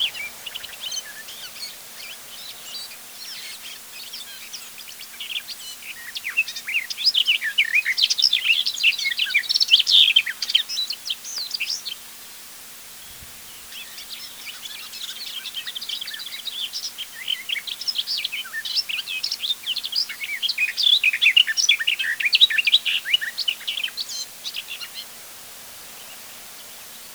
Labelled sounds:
Garden Warbler (Sylvia borin)
- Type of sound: song